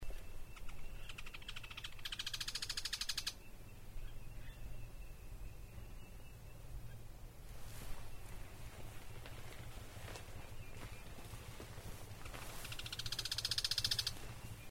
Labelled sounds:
Flammulated Treehunter (Thripadectes flammulatus)
- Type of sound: song
- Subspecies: flammulatus
- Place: San Lorenzo Ridge, Santa Marta Mountains, Colombia
- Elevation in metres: 2565
- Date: 2013-05-20 08:00
- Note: One ind. from a couple nesting nearby